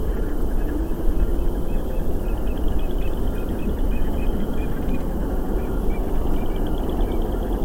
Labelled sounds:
Green-winged Teal (Anas carolinensis)
- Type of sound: call
- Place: Wood Buffalo (near Fort McMurray), Division No. 16, Alberta, Canada
- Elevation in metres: 260
- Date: 2015-04-05 22:30
- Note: peeping sound. Any ideas? teal ? thanks for helping